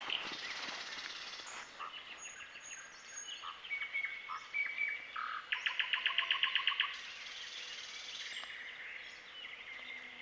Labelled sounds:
Thrush Nightingale (Luscinia luscinia)
- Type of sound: song
- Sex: male
- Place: Kilemarskiy rayon, Mari El Republic, Russian Federation
- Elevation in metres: 90
- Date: 2013-05-30 02:30